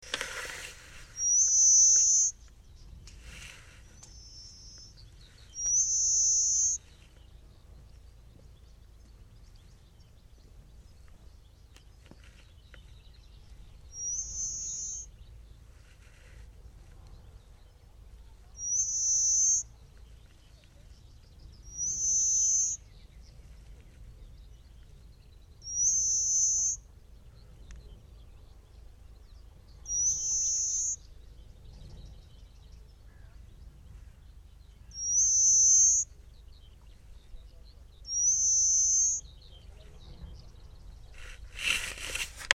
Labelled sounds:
Pale Rockfinch (Carpospiza brachydactyla)
- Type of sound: song
- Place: Isikli, Turkey
- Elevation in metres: 200